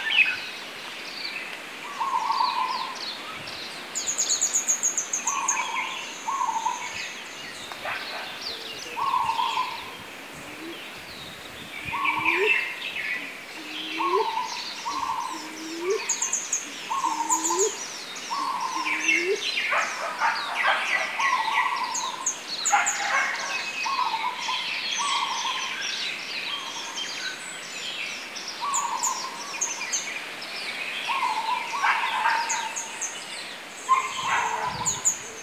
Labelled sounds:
Malagasy Turtle Dove (Nesoenas picturatus)
- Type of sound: song